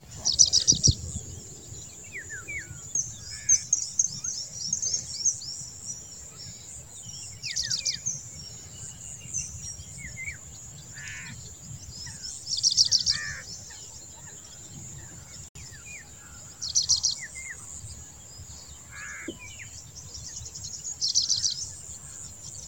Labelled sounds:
Paddyfield Pipit (Anthus rufulus)
- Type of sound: call, song, courtship call/song
- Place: Mambakkam, Kanchipuram, Tamil Nadu, India
- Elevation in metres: 20
- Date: 2021-03-28 07:30